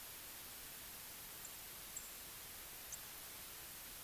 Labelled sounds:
Song Thrush (Turdus philomelos)
- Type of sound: flight call
- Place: Dąbkowice, Western Pomerania, Poland
- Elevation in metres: 0
- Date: 2016-09-25 04:30